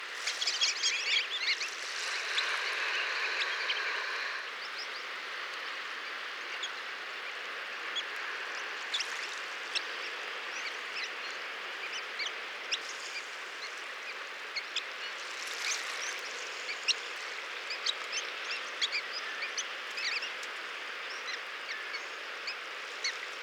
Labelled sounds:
Sanderling (Calidris alba)
- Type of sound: call
- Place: Île-de-Sein, Finistère, Bretagne, France
- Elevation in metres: 0
- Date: 2020-09-12 08:00